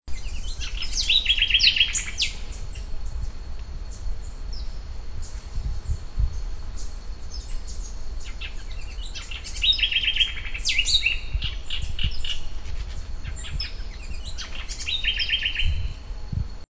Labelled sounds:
House Wren (Troglodytes aedon)
- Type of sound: song
- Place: Tena, Laguna de pedro palo, Cundinamarca, Colombia
- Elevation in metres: 2000
- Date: 2011-12-19 08:00